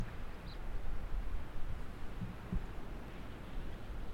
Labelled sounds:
Richard's Pipit (Anthus richardi)
- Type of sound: flight call
- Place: Noordwijk, Noordwijk, Zuid-Holland, Netherlands
- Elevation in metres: 10
- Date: 2020-10-03 13:00